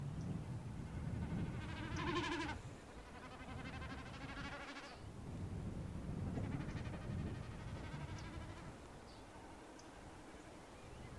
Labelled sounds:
Common Snipe (Gallinago gallinago)
- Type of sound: display flight
- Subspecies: gallinago
- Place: Gmina Trzcianne (near Kamionka), moniecki, podlaskie, Poland
- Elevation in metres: 120
- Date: 2019-05-06 17:00